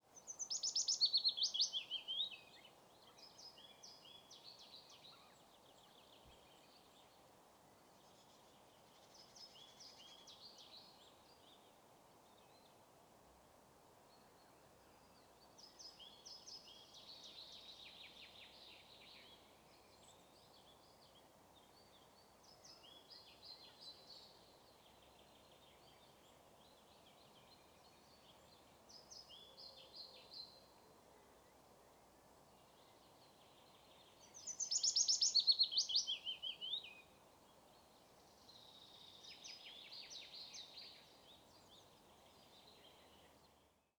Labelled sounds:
Willow Warbler (Phylloscopus trochilus)
- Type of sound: song
- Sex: male
- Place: Leksand Municipality, Dalarnas län, Sweden
- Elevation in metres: 190
- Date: 2023-05-19 06:00